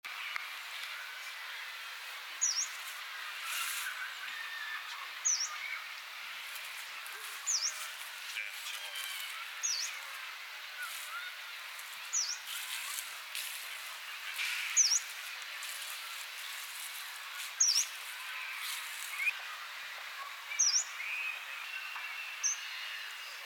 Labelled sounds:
Hume's Leaf Warbler (Phylloscopus humei)
- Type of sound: call
- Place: Tranehavegård (Tranehavevej) (near København), Copenhagen Municipality, Capital Region of Denmark, Denmark
- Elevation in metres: 10
- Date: 2019-11-25 12:00